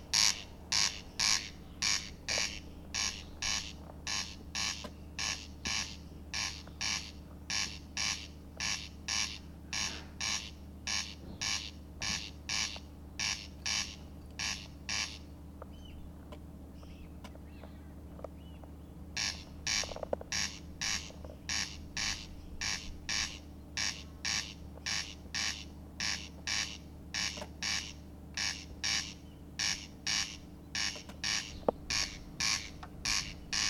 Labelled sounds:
Corn Crake (Crex crex)
- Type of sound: call